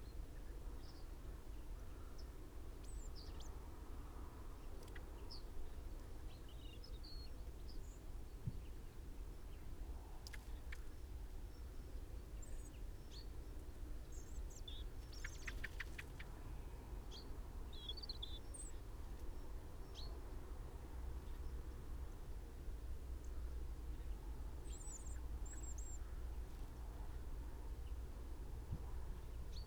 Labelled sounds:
European Robin (Erithacus rubecula)
- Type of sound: song